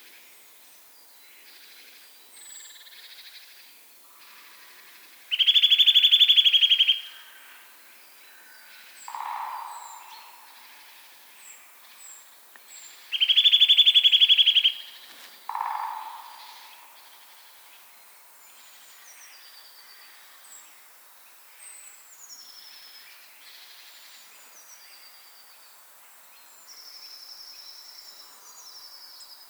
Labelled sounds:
Eurasian Nuthatch (Sitta europaea)
- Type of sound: song